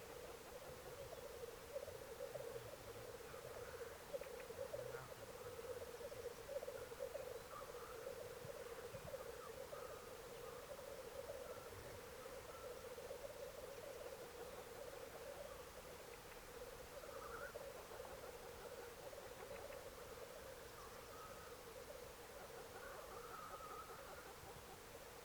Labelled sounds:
Black Grouse (Lyrurus tetrix)